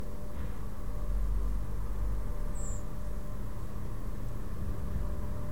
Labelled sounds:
Redwing (Turdus iliacus)
- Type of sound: flight call, nocturnal flight call
- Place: Great Britain (near Hunmanby), North Yorkshire, England, United Kingdom
- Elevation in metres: 60
- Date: 2019-10-23 23:00